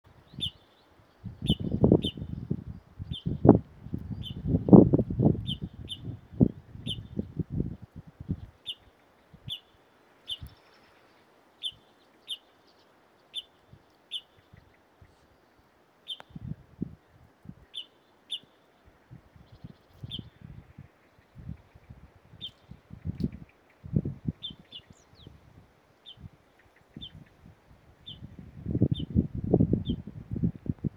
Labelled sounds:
Parrot Crossbill (Loxia pytyopsittacus)
- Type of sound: call
- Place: Vejby, Gribskov Municipality, Capital Region of Denmark, Denmark
- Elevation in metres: 10
- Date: 2017-11-06 11:30
- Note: Flock of 13 birds in a pine